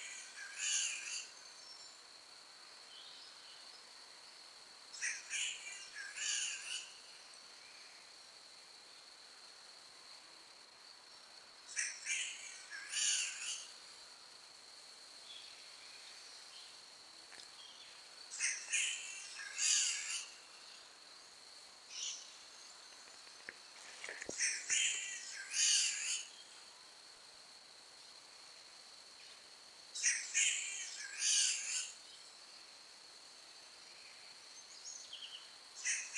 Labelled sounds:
Spotted Catbird (Ailuroedus maculosus)
- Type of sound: song